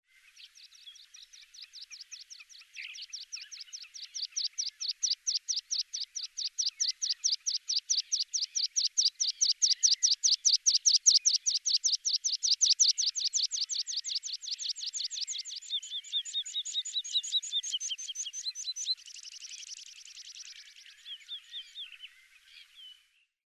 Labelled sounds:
Meadow Pipit (Anthus pratensis)
- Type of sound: flight call, song
- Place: Gmina Kampinos (near Kampinos), warszawski zachodni, mazowieckie, Poland
- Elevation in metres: 90
- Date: 2020-04-12 18:00